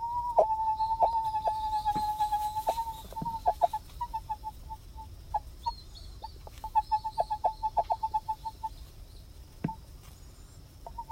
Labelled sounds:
White-necked Petrel (Pterodroma cervicalis)
- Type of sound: call